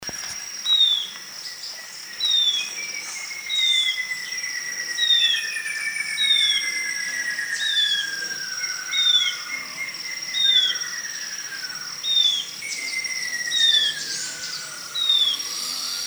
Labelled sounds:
Unicolored Antwren (Myrmotherula unicolor)
- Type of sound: song
- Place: Ubatuba, SP. Folha Seca, Brazil
- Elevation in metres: 10
- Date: 1997-12-13 08:20